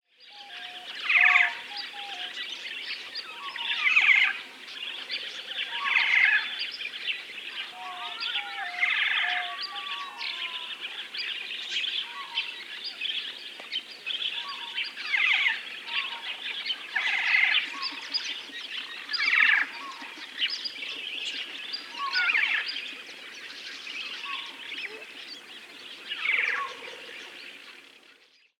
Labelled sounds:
Black-faced Cuckooshrike (Coracina novaehollandiae)
- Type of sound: song
- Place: Mount Wood Homestead area, Sturt NP, New South Wales, Australia
- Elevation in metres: 130
- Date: 2020-08-31 09:30